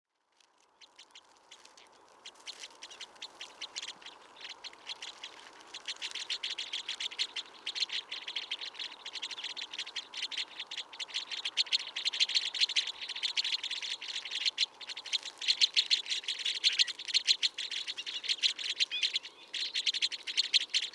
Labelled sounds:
Two-barred Crossbill (Loxia leucoptera)
- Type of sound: call
- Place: Almnäs, Hjo, Västergötland, Sweden
- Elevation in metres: 100
- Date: 2015-02-14 13:25
- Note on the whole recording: Calls from a flock of ca 25 birds